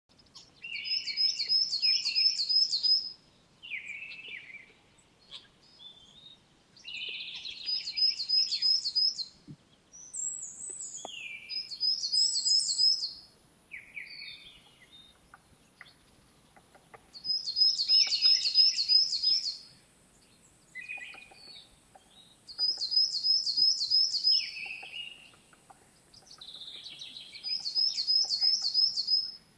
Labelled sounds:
Coal Tit (Periparus ater)
- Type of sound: song
- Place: Dahme-Spreewald (near Heidesee), Brandenburg, Germany
- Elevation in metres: 50
- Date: 2018-03-11 07:46